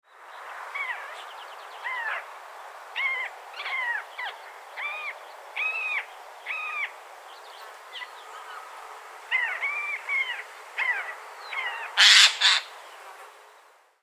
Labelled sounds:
Eurasian Jay (Garrulus glandarius)
- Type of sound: call
- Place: Mława (near Mlawa), Mława County, Masovian Voivodeship, Poland
- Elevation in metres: 140
- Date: 2015-07-14 09:00